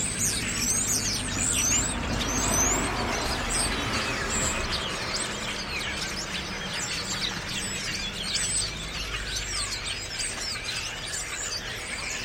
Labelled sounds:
Common Starling (Sturnus vulgaris)
- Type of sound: song